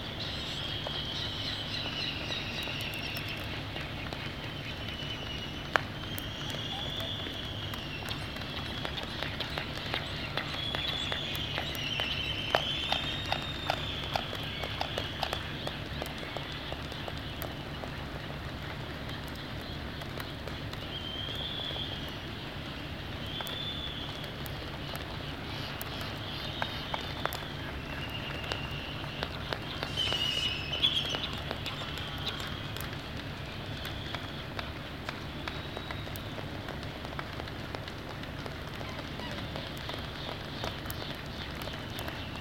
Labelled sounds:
Laysan Albatross (Phoebastria immutabilis)